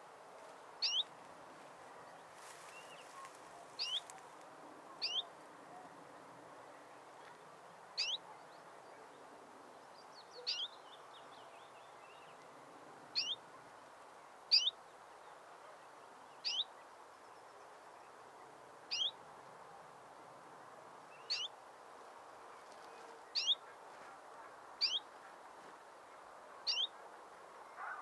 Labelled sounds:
Common Chiffchaff (Phylloscopus collybita)
- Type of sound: call